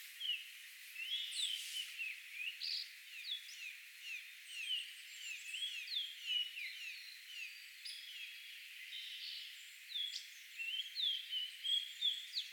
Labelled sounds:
Red Fox Sparrow (Passerella iliaca)
- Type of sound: song
- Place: Hawk Rise Sanctuary (near Linden), Union County, New Jersey, United States
- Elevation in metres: 0
- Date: 2022-04-05 07:30